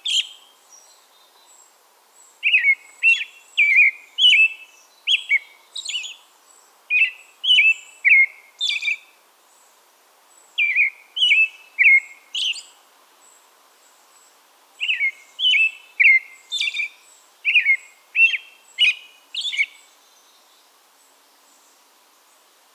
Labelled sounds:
American Robin (Turdus migratorius)